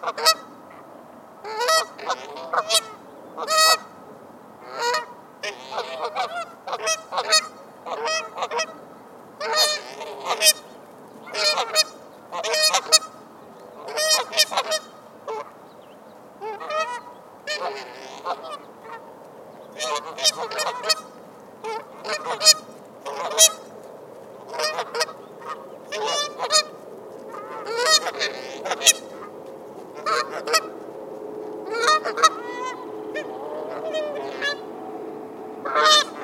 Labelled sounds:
Canada Goose (Branta canadensis)
- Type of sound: call